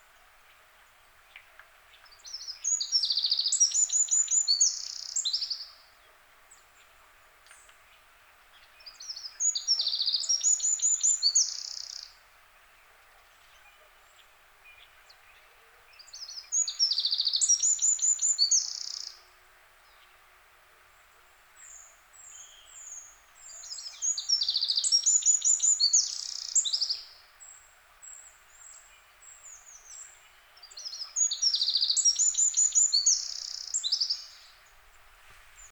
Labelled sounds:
Eurasian Wren (Troglodytes troglodytes)